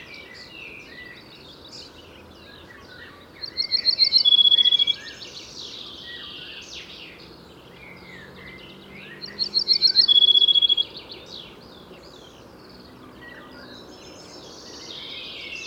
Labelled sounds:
Ortolan Bunting (Emberiza hortulana)
- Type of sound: song